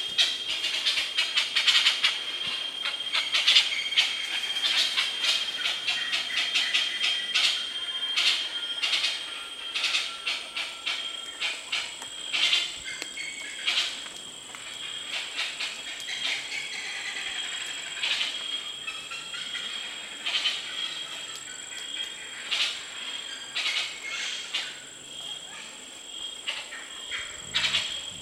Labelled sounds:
Dark-winged Trumpeter (Psophia viridis)
- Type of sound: alarm call